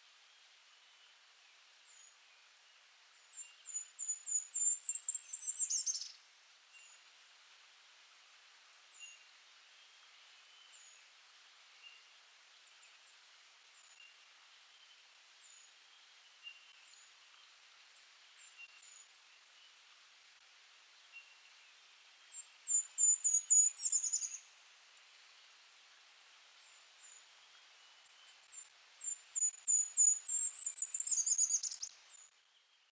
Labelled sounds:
Golden-crowned Kinglet (Regulus satrapa)
- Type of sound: song